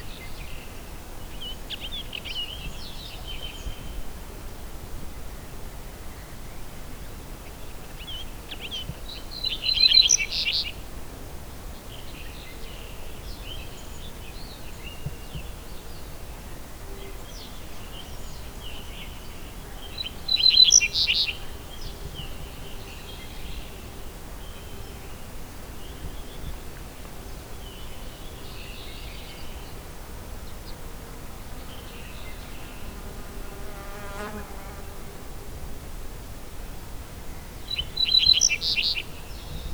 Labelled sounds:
Cinereous Bunting (Emberiza cineracea)
- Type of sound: song